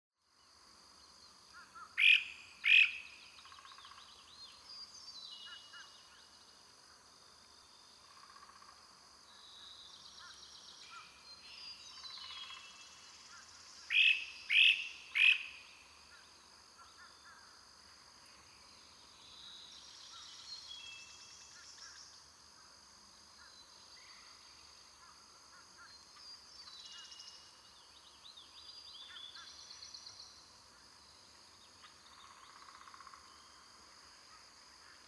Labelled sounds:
Great Crested Flycatcher (Myiarchus crinitus)
- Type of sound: call
- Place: Three Lakes WMA, Kenansville, Osceola, Florida, United States
- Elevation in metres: 20
- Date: 2014-03-20 09:21
- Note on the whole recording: open pine forest